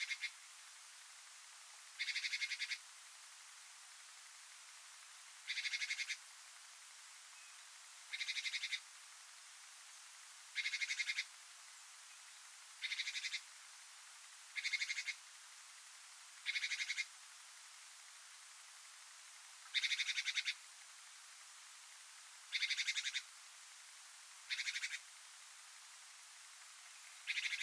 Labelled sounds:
Great Tit (Parus major)
- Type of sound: call